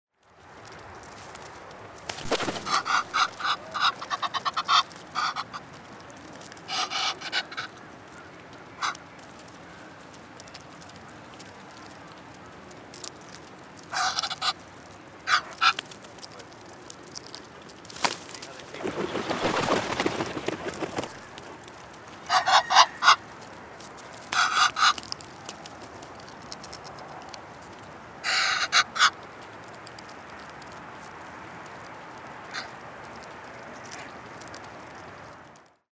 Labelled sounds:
Egyptian Goose (Alopochen aegyptiaca)
- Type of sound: call
- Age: juvenile
- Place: Crandon Park, Key Biscayne, Miami-Dade County, Florida, United States
- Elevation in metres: 0
- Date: 2016-04-23 12:48
- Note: hisses while being fed, the main call I heard them make